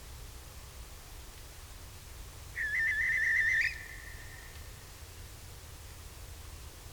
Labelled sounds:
Western Barn Owl (Tyto alba)
- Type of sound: flight call
- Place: Tjele, Viborg Municipality, Central Denmark Region, Denmark
- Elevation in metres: 10
- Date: 2022-10-14 04:30